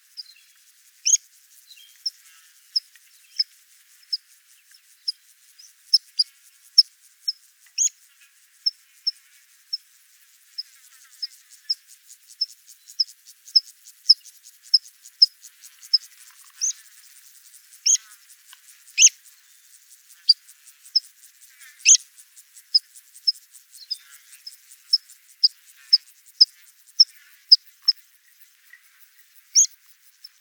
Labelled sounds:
Water Pipit (Anthus spinoletta)
- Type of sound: alarm call, call, flight call
- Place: Micigliano, Provincia di Rieti, Lazio, Italy
- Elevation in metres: 1800
- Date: 2015-07-07 10:00